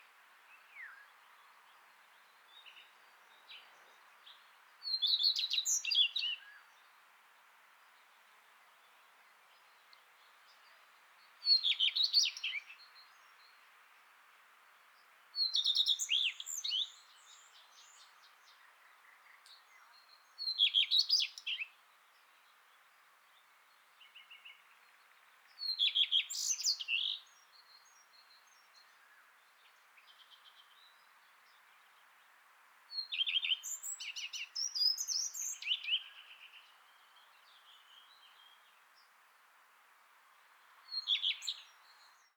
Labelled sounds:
Common Redstart (Phoenicurus phoenicurus)
- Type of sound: song